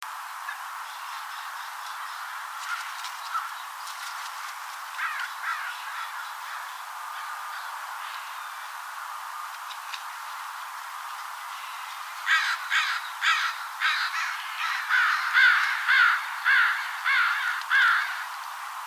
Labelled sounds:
American Crow (Corvus brachyrhynchos)
- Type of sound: call
- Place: Darma Zen Rain Center, Portland, Multnomah County, Oregon, United States
- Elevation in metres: 70
- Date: 2019-01-30 10:28